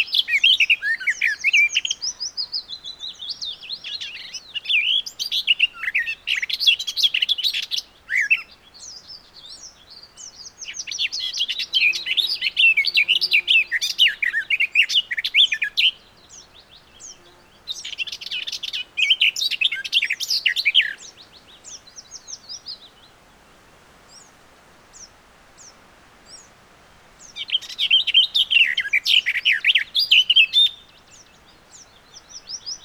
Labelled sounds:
Garden Warbler (Sylvia borin)